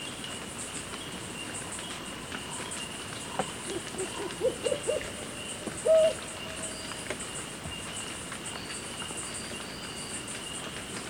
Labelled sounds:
Rufous-banded Owl (Strix albitarsis)
- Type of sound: song